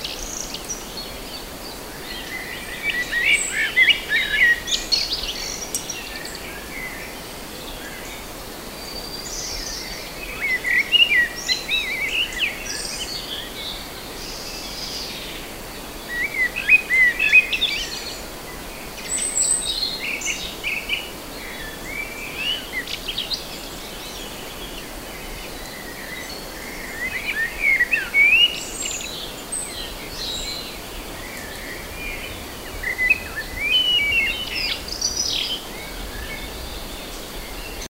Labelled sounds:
Common Blackbird (Turdus merula)
- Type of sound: song